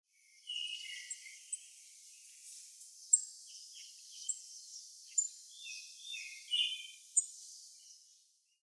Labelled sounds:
Yellow-browed Bunting (Emberiza chrysophrys)
- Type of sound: call
- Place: Tianlin Community, Shanghai, China
- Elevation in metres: 10
- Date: 2021-04-25 06:00